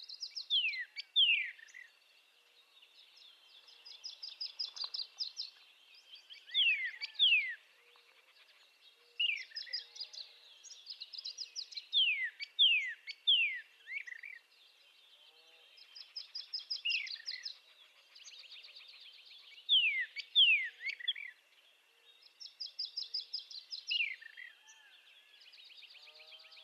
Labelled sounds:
Pyrrhuloxia (Cardinalis sinuatus)
- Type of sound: song